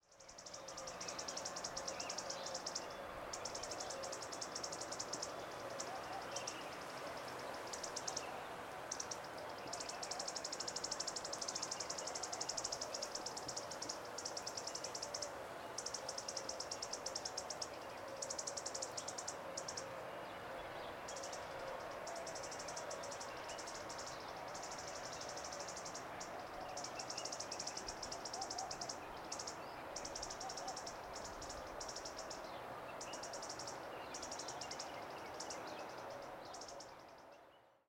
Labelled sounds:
Delicate Prinia (Prinia lepida)
- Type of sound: call
- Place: Mushreef Palace Gardens, United Arab Emirates
- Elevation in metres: 0
- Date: 2021-02-10 07:30